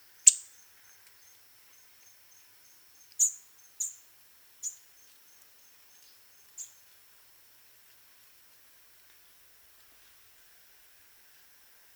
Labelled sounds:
Black-and-white Warbler (Mniotilta varia)
- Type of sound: call